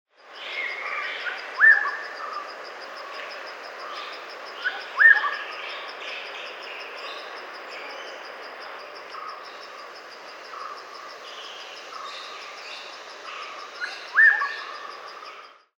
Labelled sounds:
Black-hooded Oriole (Oriolus xanthornus)
- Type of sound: song
- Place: Thekkady--Bamboo Grooves, Kumily Thekkady Road, Idukki County, Kerala, India
- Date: 2017-04-12 16:30